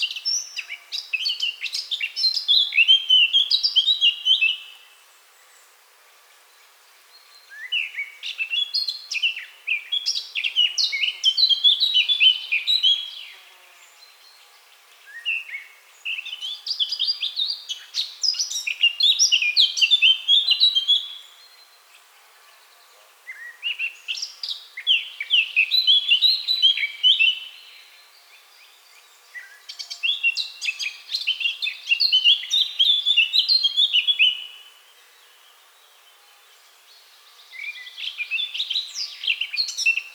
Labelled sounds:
Eurasian Blackcap (Sylvia atricapilla)
- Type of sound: song